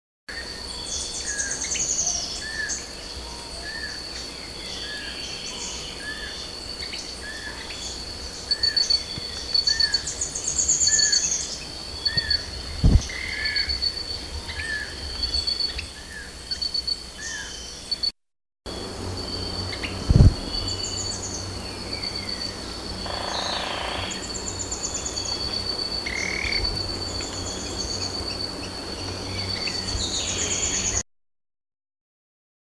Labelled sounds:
Yellow Tyrannulet (Capsiempis flaveola)
- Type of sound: call
- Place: Loreto Road, Napo, Ecuador
- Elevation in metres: 1200
- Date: 1995-02-18 10:00
- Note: What I am looking for is the 2-note, upslurred brp-ip call and I believe the short buzzy trill is the same bird. Reminiscent of Lophotriccus or Poecilotriccus but I can't match it to my satisfaction